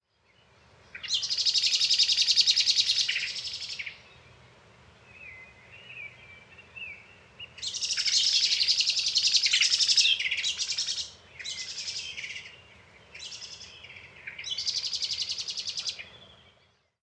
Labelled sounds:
Common Blackbird (Turdus merula)
- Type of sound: call
- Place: Norum, Robertsfors Ö, Robertsfors Municipality, Västerbottens län, Sweden
- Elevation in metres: 0
- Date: 2022-06-27 07:00